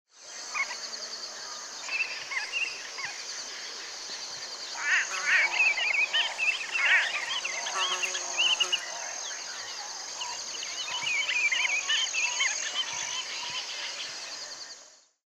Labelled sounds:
Black-collared Bulbul (Neolestes torquatus)
- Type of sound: song
- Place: Kalwelwa area, Mwinilunga, North-Western province, Zambia
- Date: 2019-09-19 18:15